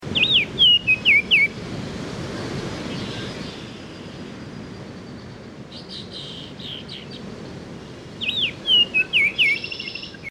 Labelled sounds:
Baltimore Oriole (Icterus galbula)
- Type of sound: song
- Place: Pelee (near Leamington), Essex County, Ontario, Canada
- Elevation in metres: 180
- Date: 2019-05-13 12:00